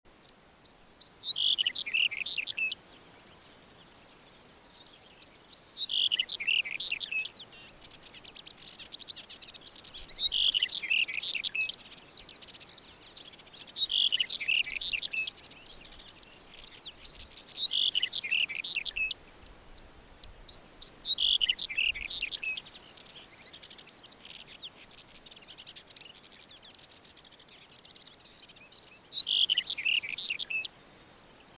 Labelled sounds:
Red-headed Bunting (Emberiza bruniceps)
- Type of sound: song
- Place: Kyzylkol Lake, Kazakhstan
- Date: 2009-05-07 9:00